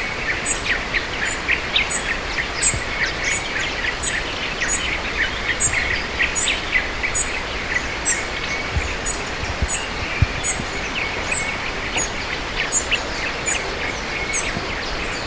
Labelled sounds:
African Dusky Flycatcher (Muscicapa adusta)
- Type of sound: call